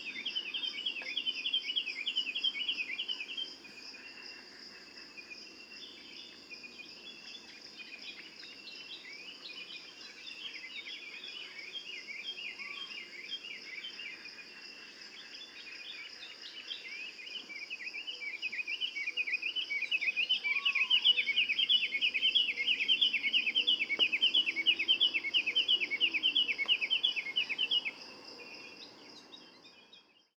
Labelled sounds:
Grey Longbill (Macrosphenus concolor)
- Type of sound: song